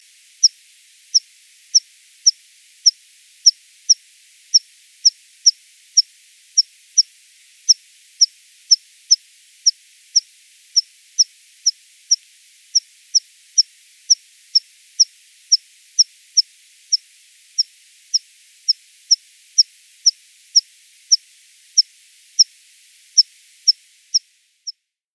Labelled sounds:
Water Pipit (Anthus spinoletta)
- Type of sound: alarm call
- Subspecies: spinoletta
- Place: Oberwil im Simmental, Niedersimmental District, Canton of Bern, Switzerland
- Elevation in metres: 1800
- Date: 2014-07-19 09:00